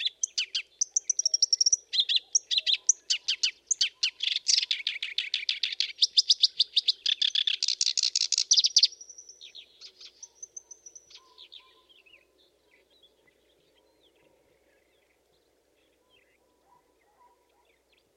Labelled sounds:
Black-browed Reed Warbler (Acrocephalus bistrigiceps)
- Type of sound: song